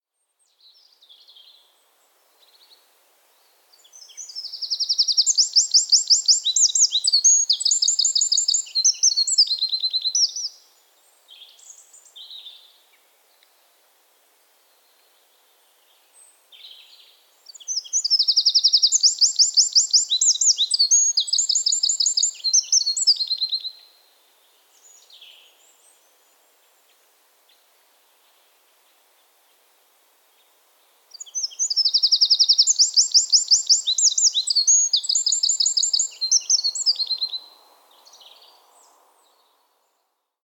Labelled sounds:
Eurasian Wren (Troglodytes troglodytes)
- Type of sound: song
- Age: adult
- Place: Ylöjärvi, Tampere, Pirkanmaa, Finland
- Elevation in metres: 140
- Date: 2020-05-14 07:00
- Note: Old forest where a lot of crashed dead wood. Bird was singing eagerly, changed places, hided down close the ground, not possible to see